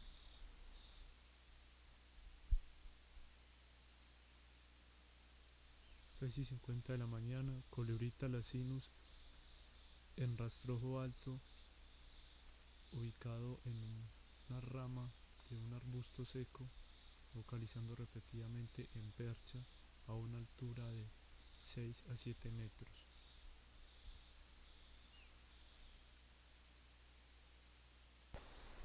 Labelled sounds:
Lesser Violetear (Colibri cyanotus)